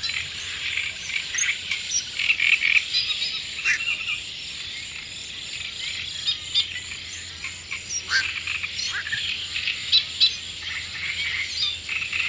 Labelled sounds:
Great Reed Warbler (Acrocephalus arundinaceus)
- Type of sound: song